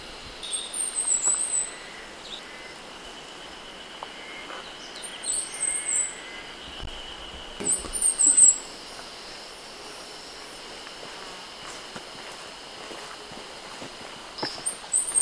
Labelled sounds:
Chestnut-crowned Warbler (Phylloscopus castaniceps)
- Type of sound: call, song
- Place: Foping Nature Reserve, Qinling Mountains, Shaanxi, China
- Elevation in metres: 1600
- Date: 2015-05-28 16:00